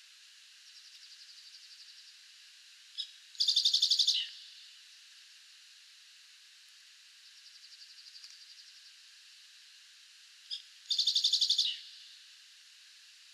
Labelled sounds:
Canyon Towhee (Melozone fusca)
- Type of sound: dawn song